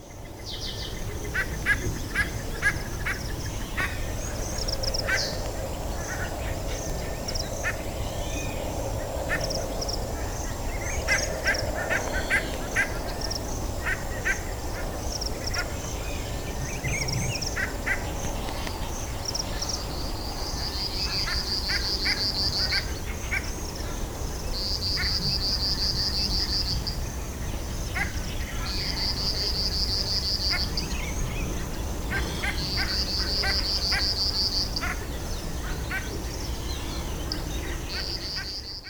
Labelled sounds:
Terrestrial Brownbul (Phyllastrephus terrestris)
- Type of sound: call
- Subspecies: intermedius
- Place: Simonga, Livingstone, Southern, Zambia
- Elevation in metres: 900
- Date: 2013-03-08 06:45
- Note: Traffic and insect noise in background